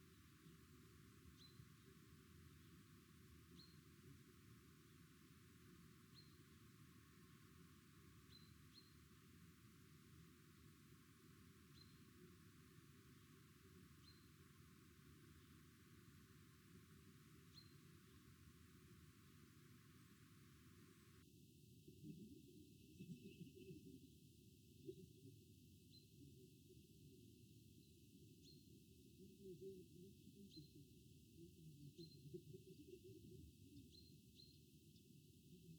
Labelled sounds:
Common Chaffinch (Fringilla coelebs)